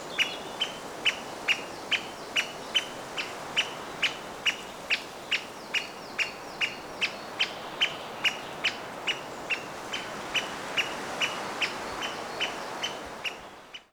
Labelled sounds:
Great Spotted Woodpecker (Dendrocopos major)
- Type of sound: alarm call